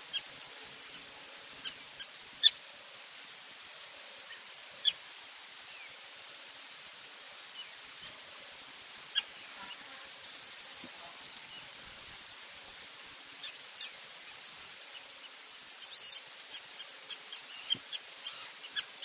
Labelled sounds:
Common Tern (Sterna hirundo)
- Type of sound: flight call